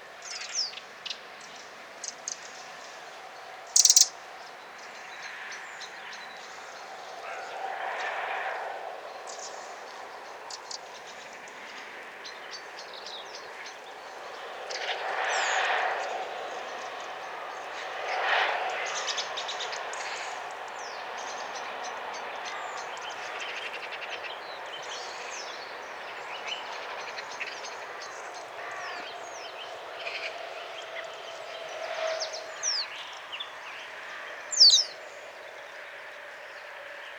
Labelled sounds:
Common Reed Bunting (Emberiza schoeniclus)
- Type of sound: call